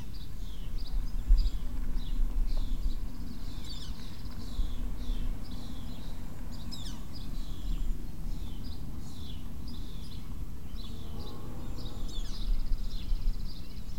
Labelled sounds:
Chipping Sparrow (Spizella passerina)
- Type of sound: song